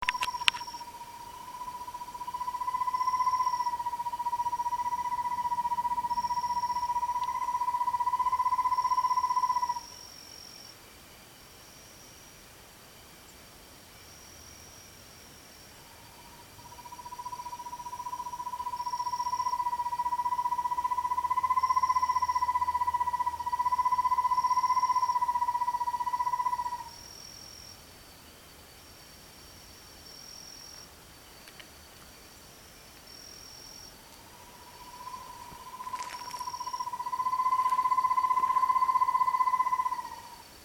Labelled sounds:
Buff-fronted Owl (Aegolius harrisii)
- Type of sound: song
- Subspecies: iheringi
- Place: Lavras, Minas Gerais, Brazil
- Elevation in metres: 1000
- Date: 2014-03-28 20:30